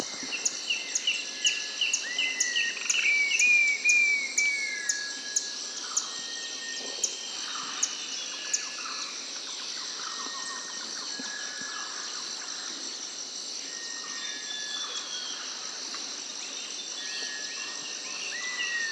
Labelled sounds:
Dusky-tailed Flatbill (Ramphotrigon fuscicauda)
- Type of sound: call, song
- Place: 7km north of Sta. Rosa del Abuná, Departamento de Pando, Bolivia
- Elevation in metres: 190
- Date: 2021-10-06 07:30